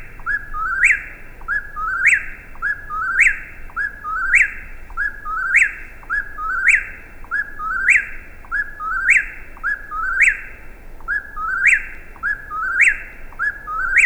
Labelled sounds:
Eastern Whip-poor-will (Antrostomus vociferus)
- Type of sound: song